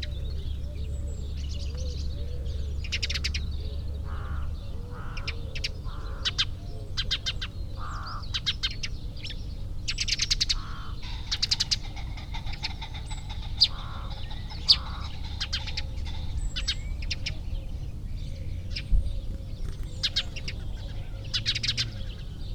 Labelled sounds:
Eurasian Tree Sparrow (Passer montanus)
- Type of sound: call